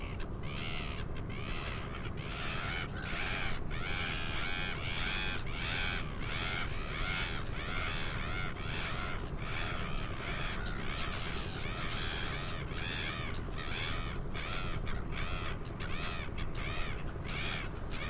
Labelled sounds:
Grey-headed Gull (Chroicocephalus cirrocephalus)
- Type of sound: call, flight call
- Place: Ecuasal, Salinas, Santa Elena, Ecuador
- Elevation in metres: 0
- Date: 2015-01-23 07:30